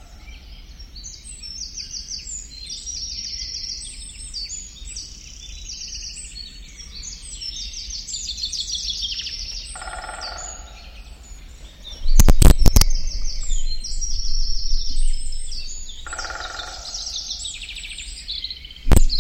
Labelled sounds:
Great Spotted Woodpecker (Dendrocopos major)